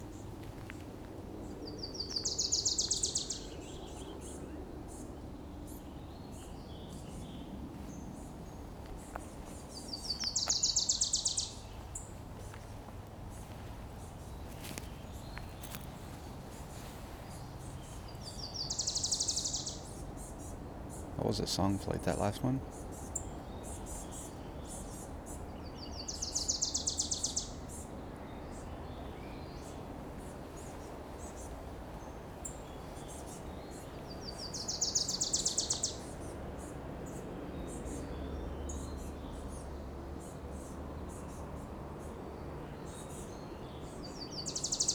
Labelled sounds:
Wilson's Warbler (Cardellina pusilla)
- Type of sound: song
- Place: Orick, Humboldt County, California, United States
- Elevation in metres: 10
- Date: 2016-06-28 10:35